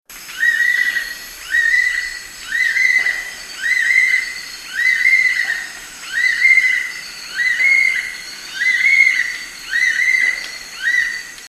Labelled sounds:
Plumbeous Hawk (Cryptoleucopteryx plumbea)
- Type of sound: call
- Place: Cerro Azul (Birder's View), Panama
- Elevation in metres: 800
- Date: 2004-07-15 11:30
- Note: Possible Food Begging?